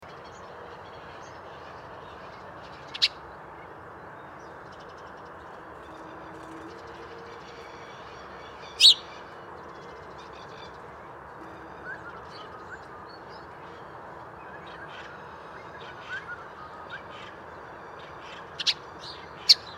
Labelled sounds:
House Sparrow (Passer domesticus)
- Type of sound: call
- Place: Highfield Road (near Ambleside), Devonport City Council, Tasmania, Australia
- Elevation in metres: 40
- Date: 2020-07-01 09:00